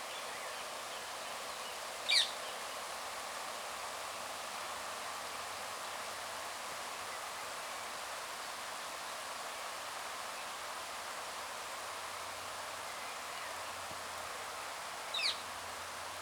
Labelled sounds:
Rose-ringed Parakeet (Psittacula krameri)